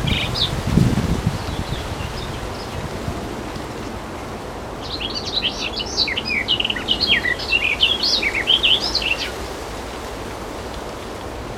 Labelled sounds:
Garden Warbler (Sylvia borin)
- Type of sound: song